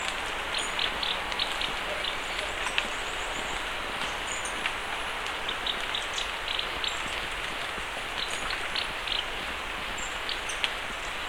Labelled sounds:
White-throated Tyrannulet (Mecocerculus leucophrys)
- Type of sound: call
- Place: Colonia Tovar area, Aragua, Venezuela
- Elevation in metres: 1800
- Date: 1996-06-30 17:30
- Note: ID certainty 100%. (Archiv. tape 45 side A track 24 seq. A)